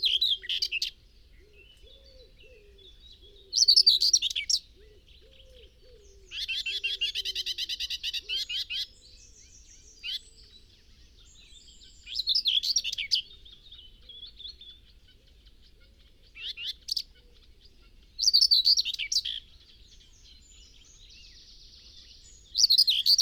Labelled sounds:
Common Whitethroat (Curruca communis)
- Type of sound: song